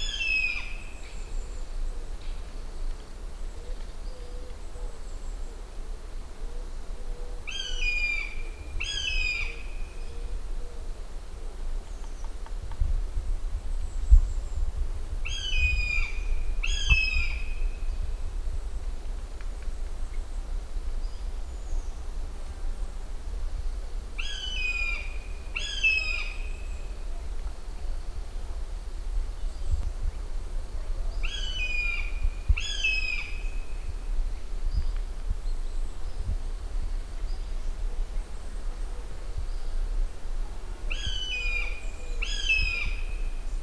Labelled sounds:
Common Buzzard (Buteo buteo)
- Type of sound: call